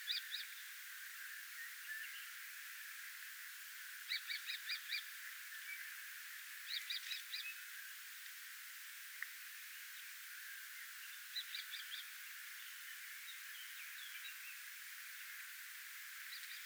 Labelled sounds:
Common Kestrel (Falco tinnunculus)
- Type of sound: flight call